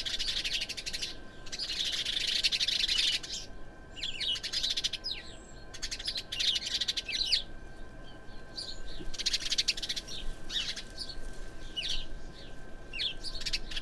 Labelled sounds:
House Sparrow (Passer domesticus)
- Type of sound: call